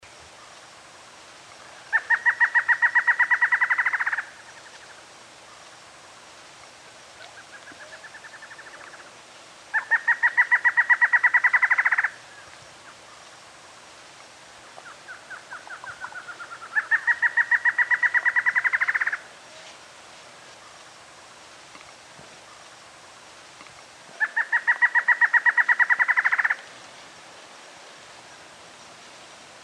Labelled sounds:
Planalto Slaty Antshrike (Thamnophilus pelzelni)
- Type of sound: song
- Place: Parque Nacional Cavernas do Peruaçu, Januária, Minas Gerais, Brazil
- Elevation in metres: 700
- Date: 2003-08-10 9:00
- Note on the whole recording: DCB 454-15